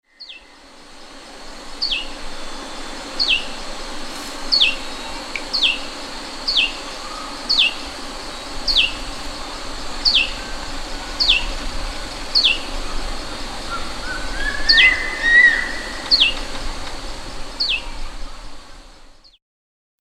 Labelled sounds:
Common Tailorbird (Orthotomus sutorius)
- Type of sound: call
- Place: Ba Be, Vietnam
- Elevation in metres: 150